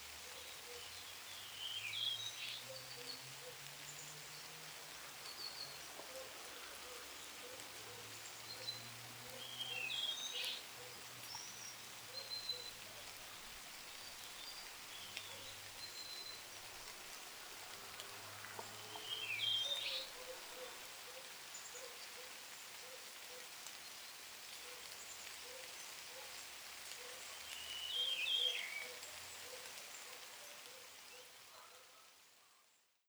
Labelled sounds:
Blue Rock Thrush (Monticola solitarius)
- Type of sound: song